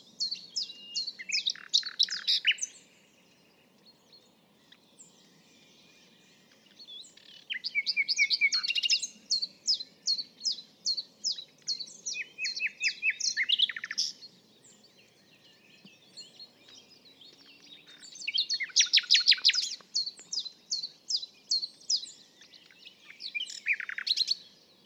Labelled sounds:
Common Nightingale (Luscinia megarhynchos)
- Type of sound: song